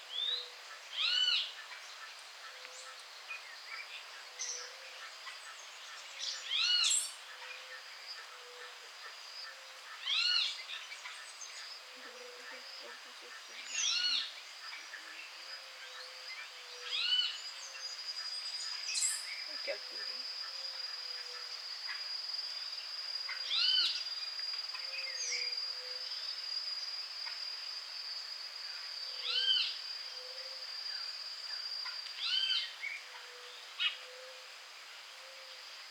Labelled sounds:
Great Kiskadee (Pitangus sulphuratus)
- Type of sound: song